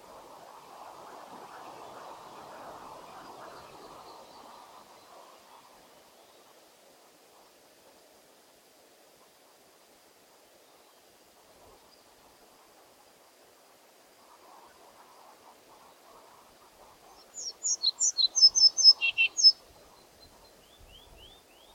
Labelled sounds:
Semicollared Flycatcher (Ficedula semitorquata)
- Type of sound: song